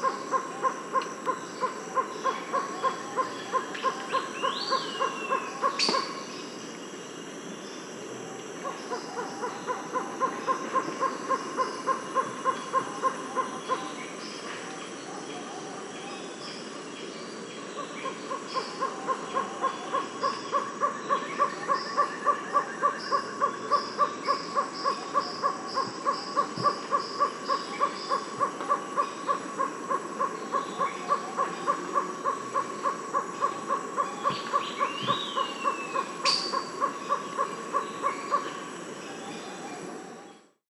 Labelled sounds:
Slaty-tailed Trogon (Trogon massena)
- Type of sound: song